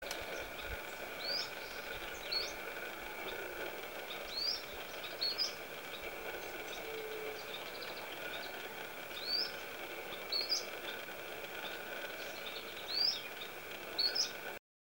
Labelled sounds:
Grey-bellied Spinetail (Synallaxis cinerascens)
- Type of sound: song
- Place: Itagiba, São Francisco de Paula, Rio Grande so Sul, Brazil
- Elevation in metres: 440
- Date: 2013-07-13 14:30